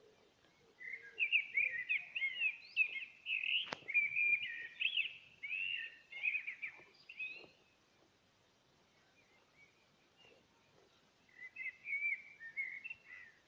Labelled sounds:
Common Blackbird (Turdus merula)
- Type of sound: song